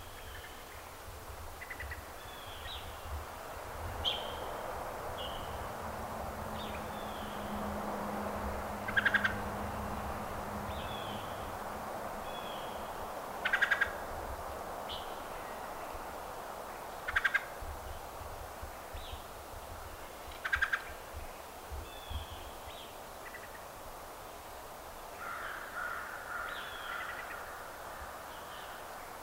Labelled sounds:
Wood Thrush (Hylocichla mustelina)
- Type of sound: call